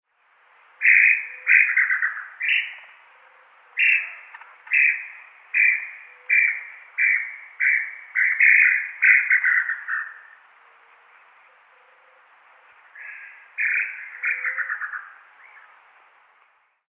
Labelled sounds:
Tataupa Tinamou (Crypturellus tataupa)
- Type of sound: song
- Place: Laguna Blanca, San Pedro, Paraguay
- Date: 2000-06-12